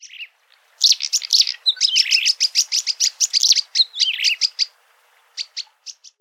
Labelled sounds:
Levaillant's Cisticola (Cisticola tinniens)
- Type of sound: alarm call
- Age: adult
- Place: City of Matlosana (near Klerksdorp), Southern DC, North West, South Africa
- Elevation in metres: 1300
- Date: 2021-08-28 15:30
- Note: Birds agitated at something in a small bush alongside dam weir